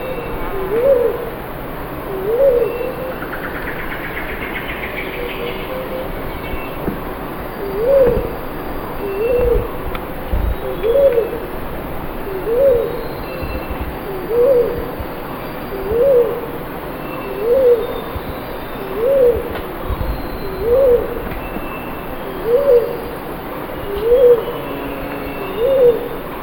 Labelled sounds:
Barred Cuckoo-Dove (Macropygia unchall)
- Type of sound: song
- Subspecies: unchall
- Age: adult
- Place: Tapan Road, West Sumatra, Sumatra, Indonesia
- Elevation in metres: 1100
- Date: 2016-04-21 08:30